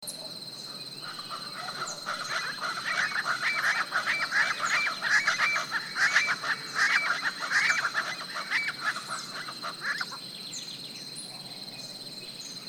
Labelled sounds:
East Brazilian Chachalaca (Ortalis araucuan)
- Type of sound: call
- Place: Sapucaieira- Eunápolis, Bahia, Brazil
- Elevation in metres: 160
- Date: 2014-09-21 06:30
- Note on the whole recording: FCF01314 - Fonoteca Casa da Floresta